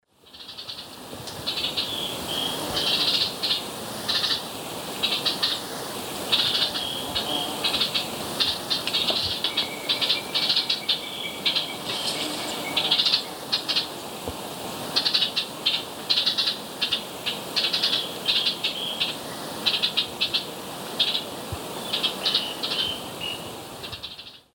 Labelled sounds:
Bar-winged Wood Wren (Henicorhina leucoptera)
- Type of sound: call
- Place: Zamora-Chinchipe: Mirador, Cordillera del Condor, Ecuador
- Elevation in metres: 1800